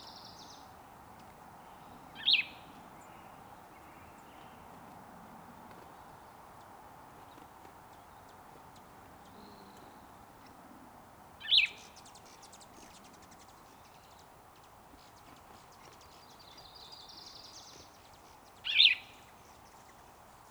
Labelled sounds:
Plumbeous Vireo (Vireo plumbeus)
- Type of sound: song